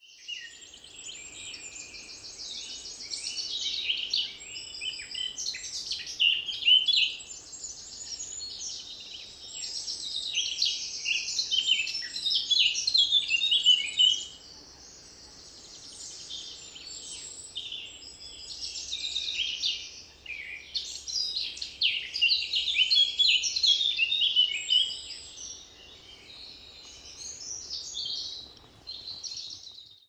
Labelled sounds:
Eurasian Blackcap (Sylvia atricapilla)
- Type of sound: song
- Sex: male
- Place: Newcastle Wood (near Feagh), Longford, County Longford, Ireland
- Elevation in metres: 50
- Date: 2022-05-29 07:43
- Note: Crystallised song from a male Eurasian Blackcap, high pass filter applied below 300Hz